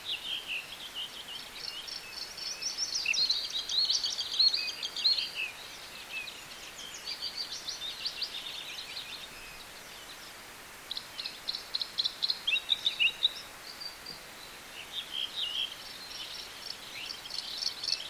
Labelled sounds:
Bluethroat (Luscinia svecica)